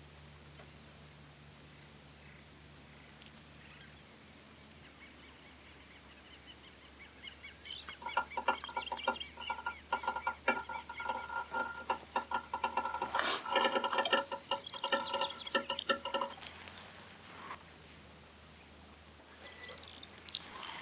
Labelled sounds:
White-headed Marsh Tyrant (Arundinicola leucocephala)
- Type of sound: song